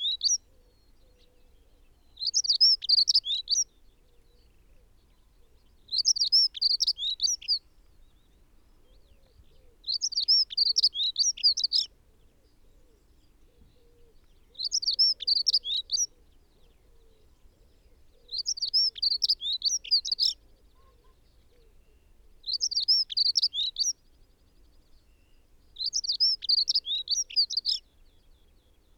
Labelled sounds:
Dunnock (Prunella modularis)
- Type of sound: song